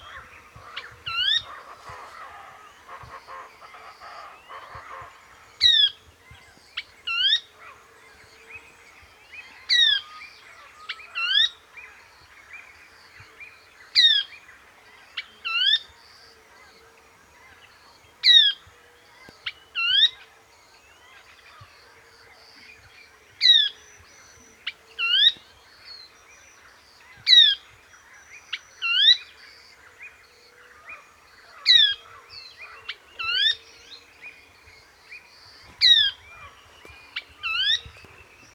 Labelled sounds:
White-lored Spinetail (Synallaxis albilora)
- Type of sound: song